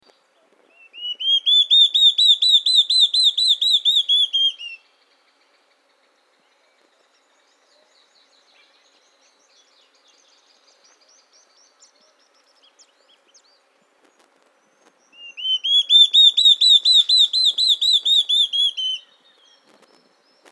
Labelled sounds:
Large-tailed Antshrike (Mackenziaena leachii)
- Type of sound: song?
- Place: Pedra de Baú, Campos do Jordao, SP, Brazil
- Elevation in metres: 1500
- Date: 2010-08-28 07:03
- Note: WHAT A BIRD! Song of male, at close range (10m?), those spots, absolute a very handsome bird!